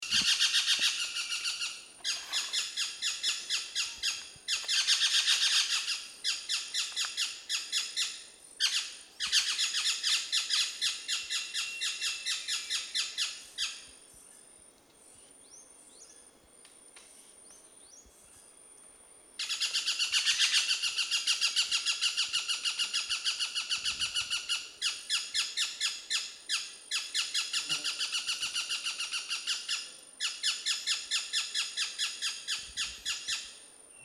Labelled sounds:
Crimson-bellied Parakeet (Pyrrhura perlata)
- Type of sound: call
- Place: Cristalino Jungle Lodge, MT, Brazil
- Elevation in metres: 260
- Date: 2013-09-11 10:00